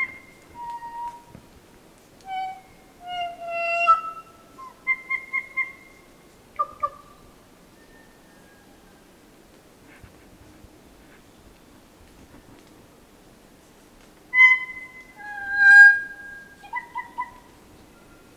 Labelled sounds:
North Island Kokako (Callaeas wilsoni)